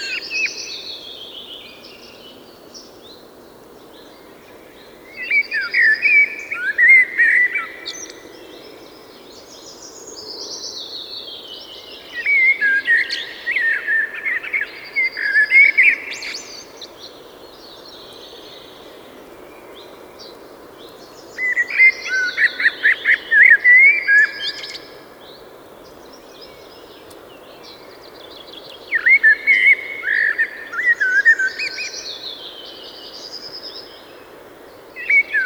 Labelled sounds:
Common Blackbird (Turdus merula)
- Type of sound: song